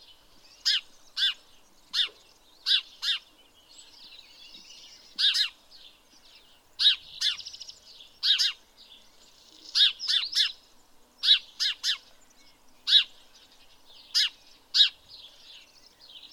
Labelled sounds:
House Sparrow (Passer domesticus)